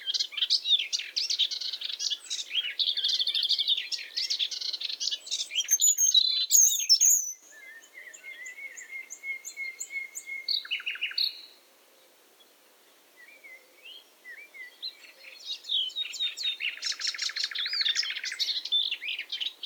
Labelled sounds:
Melodious Warbler (Hippolais polyglotta)
- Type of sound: song